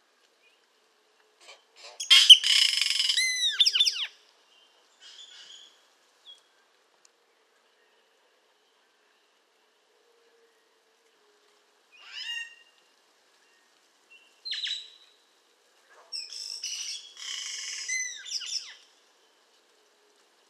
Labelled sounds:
Mexican Cacique (Cassiculus melanicterus)